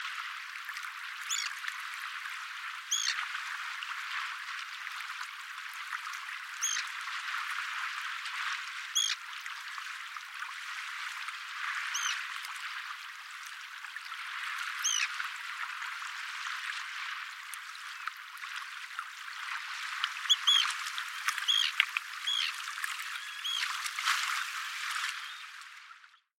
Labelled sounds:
Arctic Tern (Sterna paradisaea)
- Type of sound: call, flight call
- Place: Chablais de Cudrefin, VD, Switzerland
- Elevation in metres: 420
- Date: 2014-06-26 12:30